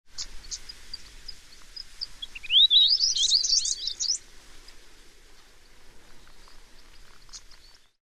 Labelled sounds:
Weebill (Smicrornis brevirostris)
- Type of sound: call
- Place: Patchewollock Bushland Reserve, Victoria, Australia
- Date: 2023-10-18 09:00